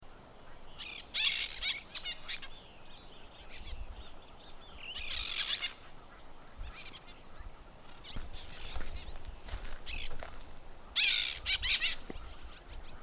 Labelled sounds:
Peach-fronted Parakeet (Eupsittula aurea)
- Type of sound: call
- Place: Cedro - Santa Cruz Cabrália, Bahia, Brazil
- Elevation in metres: 170
- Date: 2012-05-17 06:30
- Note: FNJV 29778 - Casa da Floresta